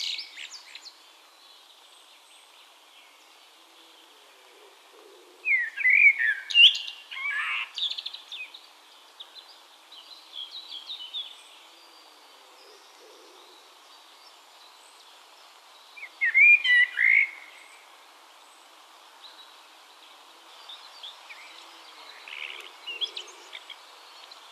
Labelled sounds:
Common Blackbird (Turdus merula)
- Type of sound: song